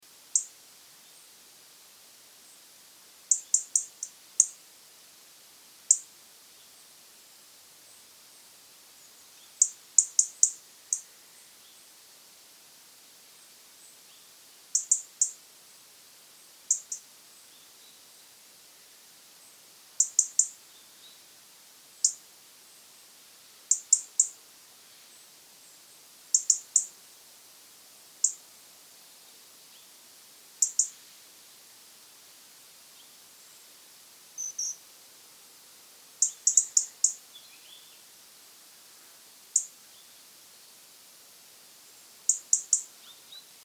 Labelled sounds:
European Robin (Erithacus rubecula)
- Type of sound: call
- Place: above Desolu, Sardegna, Italy
- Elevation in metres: 1200
- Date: 2018-08-04